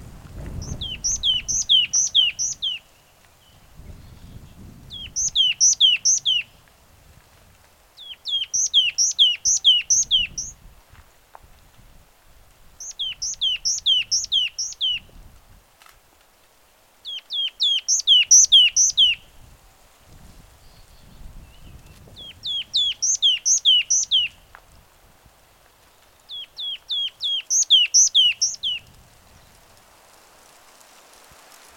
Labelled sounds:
White-naped Tit (Machlolophus nuchalis)
- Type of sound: song